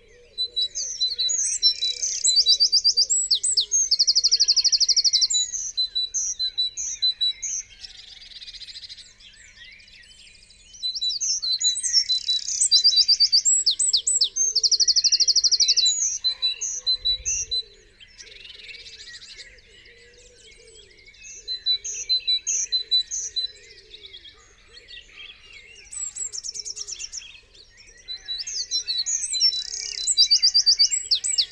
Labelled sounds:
Eurasian Wren (Troglodytes troglodytes)
- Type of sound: song